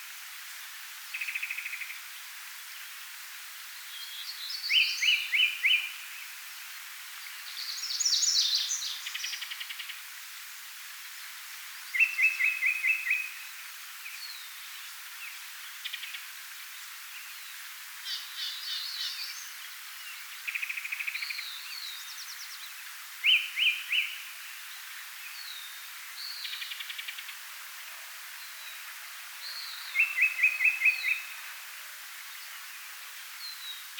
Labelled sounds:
Yellow-breasted Chat (Icteria virens)
- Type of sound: song